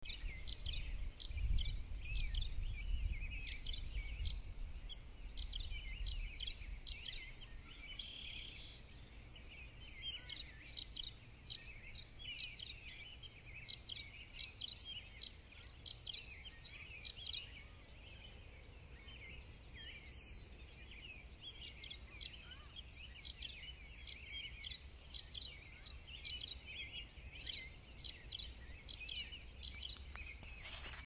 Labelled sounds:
Tree Swallow (Tachycineta bicolor)
- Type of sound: dawn song
- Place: Humboldt Golf Course, Saskatchewan, Canada
- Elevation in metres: 550
- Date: 2010-05-24 04:03